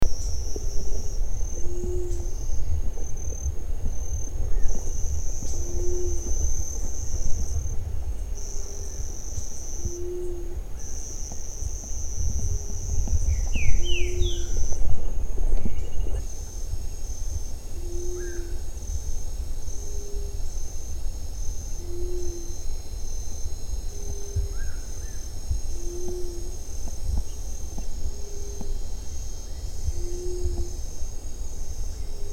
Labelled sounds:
Ruddy Quail-Dove (Geotrygon montana)
- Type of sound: song
- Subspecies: montana
- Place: Forestal Belga (Cruce Caballero), San Pedro, Misiones, Argentina
- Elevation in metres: 420
- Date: 2019-10-11 17:00